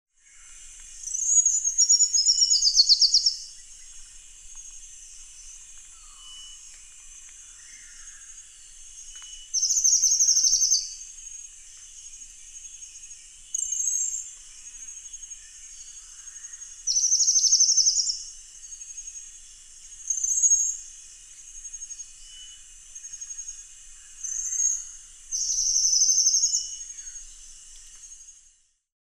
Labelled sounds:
Dusky-blue Flycatcher (Muscicapa comitata)
- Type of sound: song
- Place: Ankasa NR, Ghana
- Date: 2022-03-27 10:00